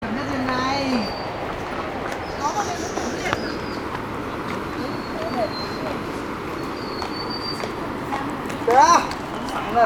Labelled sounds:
Mountain Tailorbird (Phyllergates cucullatus)
- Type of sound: song
- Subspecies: coronatus
- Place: Ta Nung Valley, Da Lat, Vietnam
- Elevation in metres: 1200
- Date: 2015-12-23 08:00